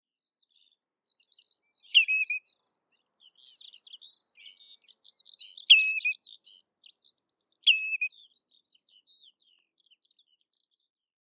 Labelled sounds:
Common Redshank (Tringa totanus)
- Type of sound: call
- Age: adult
- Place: Daviaud lim041, France
- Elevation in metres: 0
- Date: 2023-04-25 12:09